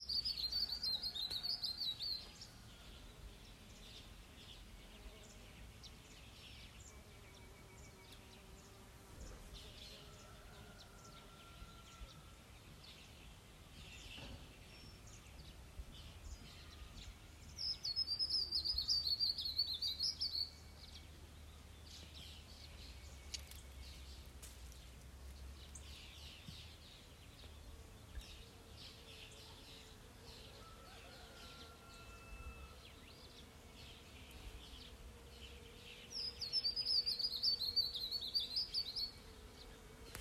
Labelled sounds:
Verditer Flycatcher (Eumyias thalassinus)
- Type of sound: song
- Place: Tongzhou Town, Pingtang County, Qiannan Buyei and Miao Autonomous Prefecture, Guizhou, China
- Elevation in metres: 1100
- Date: 2022-03-19 10:22